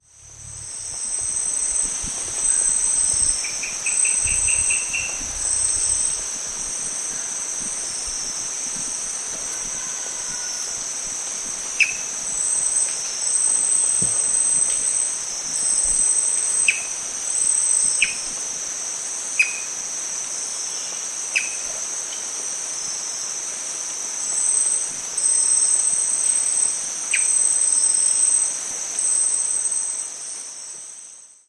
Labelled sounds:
Yellow-billed Jacamar (Galbula albirostris)
- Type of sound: call
- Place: Roura, Crique Saint-Georges, French Guiana
- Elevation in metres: 20
- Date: 2019-08-07 15:00